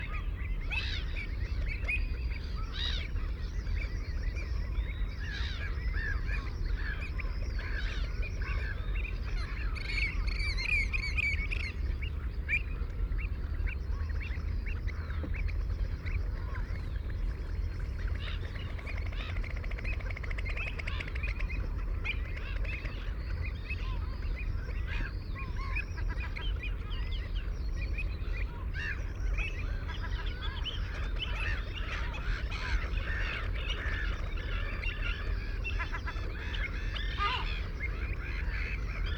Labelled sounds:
Pied Avocet (Recurvirostra avosetta)
- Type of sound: alarm call, call, flight call
- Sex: female, male
- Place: Suffolk Coastal District, Suffolk, England, United Kingdom
- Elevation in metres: 0
- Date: 2000-04-26 08:30
- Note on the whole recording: Avocet colony calls soundscape ... RSPB Havergate Island ... Belpers lagoon ... not filtered ... parabolic